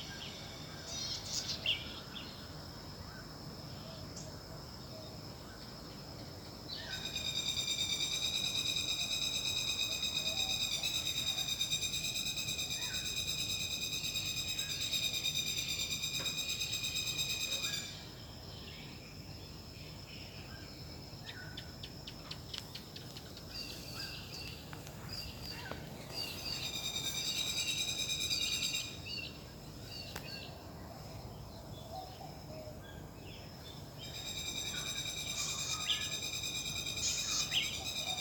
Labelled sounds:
Masked Lapwing (Vanellus miles)
- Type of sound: alarm call